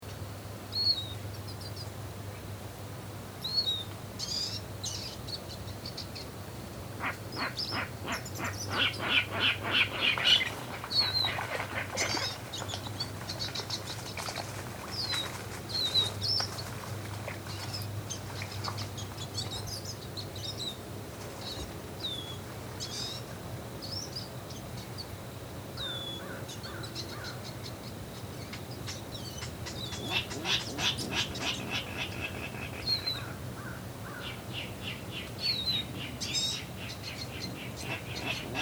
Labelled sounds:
Virginia Rail (Rallus limicola)
- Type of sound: call
- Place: Big Break Regional Shoreline (near Oakley), Contra Costa County, California, United States
- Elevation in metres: 0
- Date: 2019-10-31 16:00
- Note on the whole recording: Two individuals recorded within 20 ft. of delta marsh (dense cattails). Scuttle and possible physical interaction between the two (when call of second rail breaks off into a squeal). Young Lesser Goldfinch singing sub-song in tree above rails